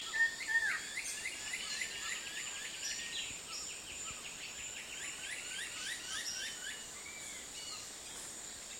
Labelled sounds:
Red-billed Scythebill (Campylorhamphus trochilirostris)
- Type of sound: song
- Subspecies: napensis
- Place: Orellana Province, Ecuador
- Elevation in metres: 240
- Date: 2019-04-01 10:00